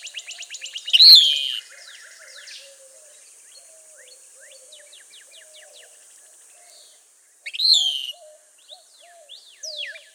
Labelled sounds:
Thick-billed Kingbird (Tyrannus crassirostris)
- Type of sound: call